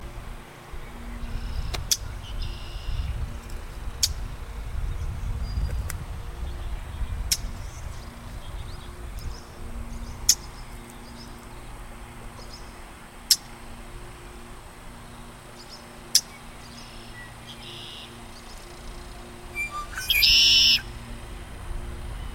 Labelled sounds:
Red-winged Blackbird (Agelaius phoeniceus)
- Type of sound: call, song
- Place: Sugar Land, Fort Bend County, Texas, United States
- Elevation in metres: 20
- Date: 2015-03-27 10:15
- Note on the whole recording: This was recorded just behind the bird, this was perched on a tree nest to the lake. At the beginning of the recording the bird's call can be heard and then switches to the song, more musical and melodic